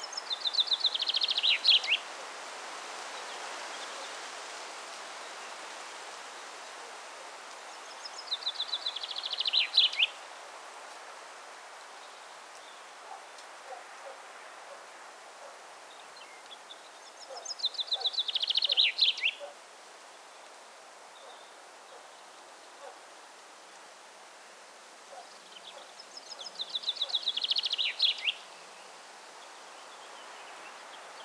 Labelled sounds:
Common Chaffinch (Fringilla coelebs)
- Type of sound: song